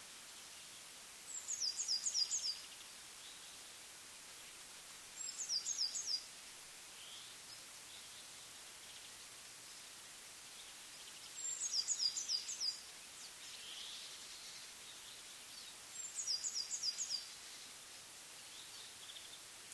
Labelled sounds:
Eurasian Blue Tit (Cyanistes caeruleus)
- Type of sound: song